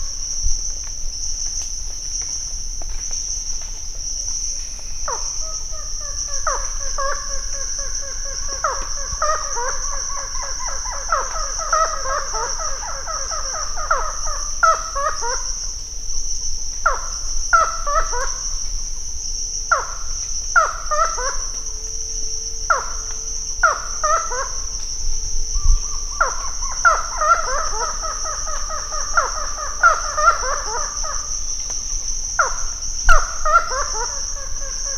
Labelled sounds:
Cryptic Forest Falcon (Micrastur mintoni)